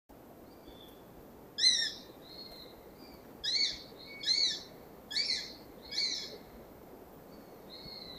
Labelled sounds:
Eurasian Sparrowhawk (Accipiter nisus)
- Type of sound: call
- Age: juvenile
- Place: Dahme-Spreewald (near Heidesee), Brandenburg, Germany
- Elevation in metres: 50
- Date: 2018-07-13 13:43